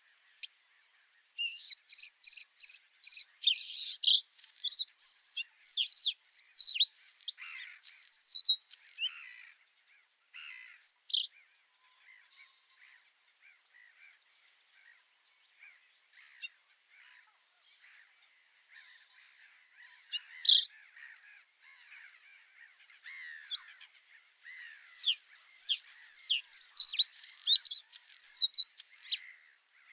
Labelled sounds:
Bluethroat (Luscinia svecica)
- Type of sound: song